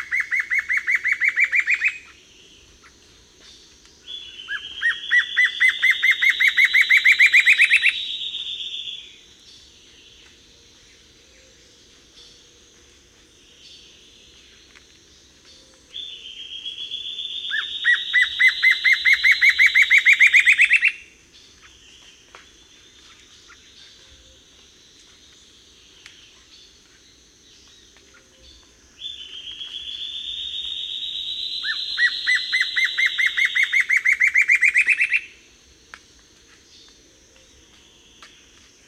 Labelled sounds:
Black-crested Antshrike (Sakesphorus canadensis)
- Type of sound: song